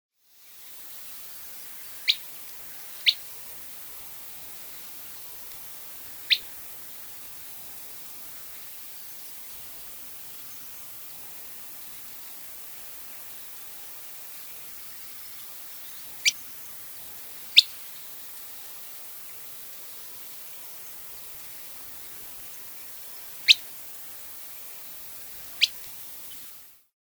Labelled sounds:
American Grey Flycatcher (Empidonax wrightii)
- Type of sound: call
- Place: Pine Creek Rd off Sunrise Hwy, Cleveland National Forest. San Diego Co, California, United States
- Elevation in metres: 1600
- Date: 2021-05-13 08:53